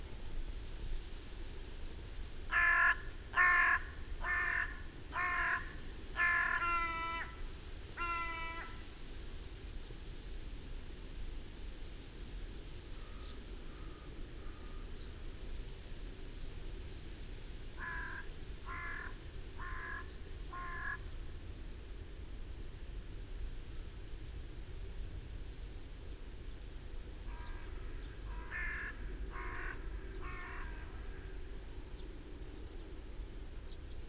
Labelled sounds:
Carrion Crow (Corvus corone)
- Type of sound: call
- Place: Ryedale District (near West Lutton), North Yorkshire, England, United Kingdom
- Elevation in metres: 90
- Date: 2011-10-30 08:34
- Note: Crow calls ... not filtered ... parabolic